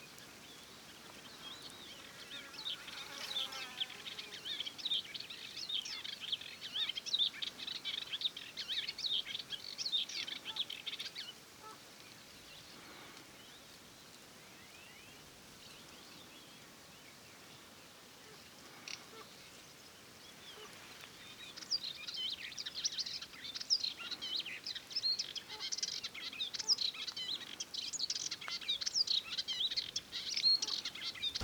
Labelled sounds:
Melodious Warbler (Hippolais polyglotta)
- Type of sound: song
- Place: La Loma (near Baeza), Jaén, Andalucía, Spain
- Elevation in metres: 460
- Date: 2016-05-07 11:00